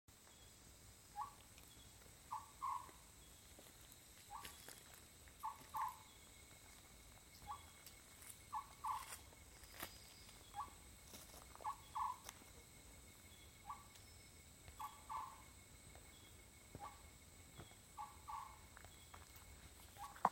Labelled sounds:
Oriental Scops Owl (Otus sunia)
- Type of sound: call
- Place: Bicholim (near Usgao-Ganjem VP), North Goa, Goa, India
- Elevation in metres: 220
- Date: 2017-12-09 22:28